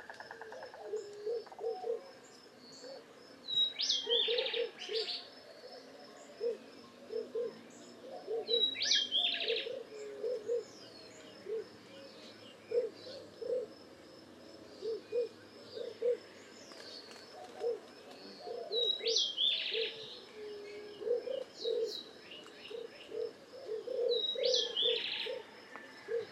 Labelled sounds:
Russet-crowned Motmot (Momotus mexicanus)